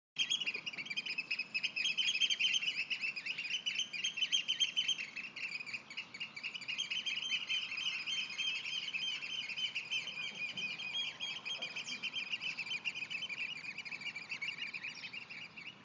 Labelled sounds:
Eurasian Oystercatcher (Haematopus ostralegus)
- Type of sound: flight call
- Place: Virkie, Shetland Islands, Scotland, United Kingdom
- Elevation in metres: 30
- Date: 2019-02-27 08:43
- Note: Unmodified recording of three birds calling in display flight